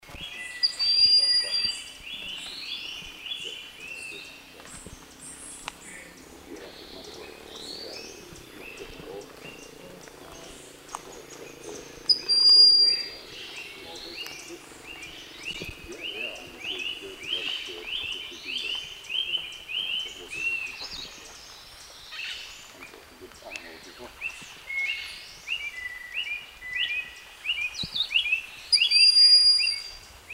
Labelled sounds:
Broad-winged Hawk (Buteo platypterus)
- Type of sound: call
- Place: Estación Biológica Las Cruces, San Vito de Coto Brus, Puntarenas, Costa Rica
- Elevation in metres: 1100
- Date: 2014-01-24 06:30